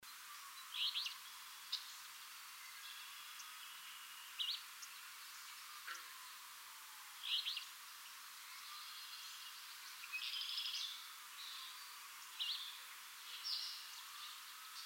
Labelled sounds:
Alder Flycatcher (Empidonax alnorum)
- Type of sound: song
- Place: Draper Twin Lake Park, Oakland County, Michigan, United States
- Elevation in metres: 280
- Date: 2016-05-25 08:30